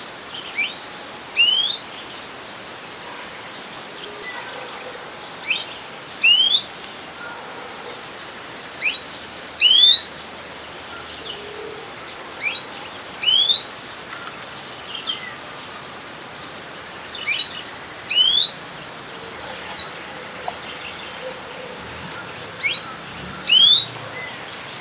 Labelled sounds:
Ochre-cheeked Spinetail (Synallaxis scutata)
- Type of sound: song
- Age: adult
- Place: Centro de lazer, Monte Santo, Bahia, Brazil
- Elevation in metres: 500
- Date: 2022-01-09 7:07